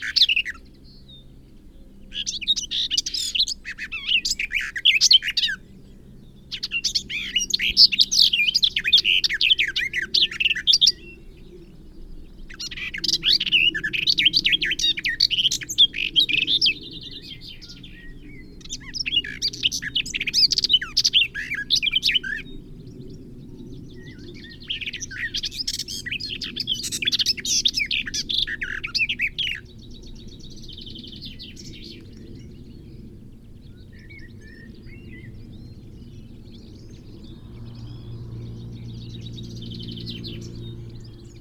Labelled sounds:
Garden Warbler (Sylvia borin)
- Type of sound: song